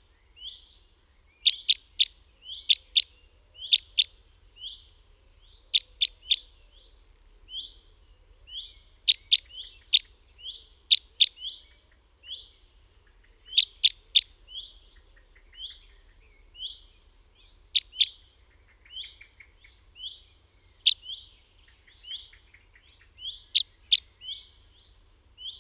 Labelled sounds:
Red Crossbill (Loxia curvirostra)